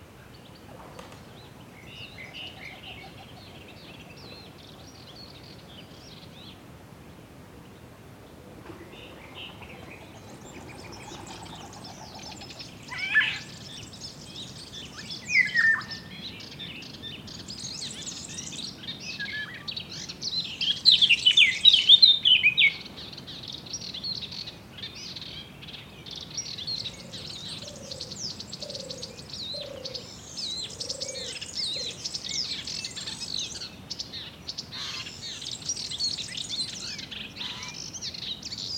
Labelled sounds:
Eurasian Golden Oriole (Oriolus oriolus)
- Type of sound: song